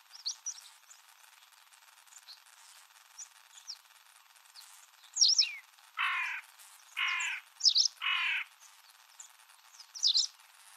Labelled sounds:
White Wagtail (Motacilla alba)